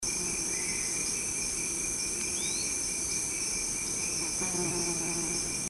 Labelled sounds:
White-browed Purpletuft (Iodopleura isabellae)
- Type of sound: call
- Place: Reserva Extrativista Alto Juruá. Foz do Tejo, Brazil
- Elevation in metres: 220
- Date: 1999-09-29 12:00
- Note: Mato Grosso trail - terra firme forest - one call by single bird perched for 2-3 mins 15-17m up in a dead tree in a tree fall clearing